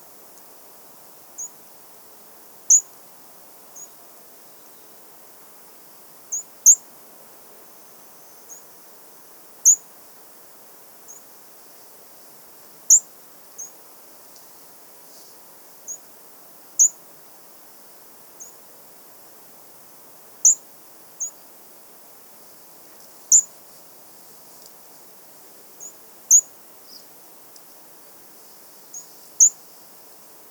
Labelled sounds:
Buffy Helmetcrest (Oxypogon stuebelii)
- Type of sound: call